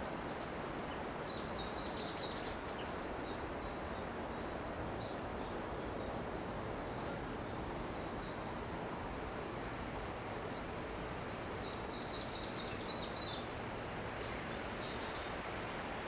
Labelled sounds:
Greenish Warbler (Phylloscopus trochiloides)
- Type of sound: song